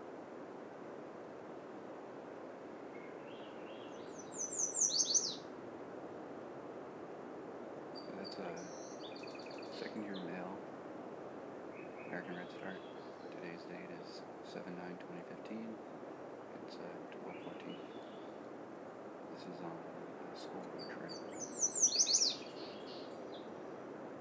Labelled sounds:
American Redstart (Setophaga ruticilla)
- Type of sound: song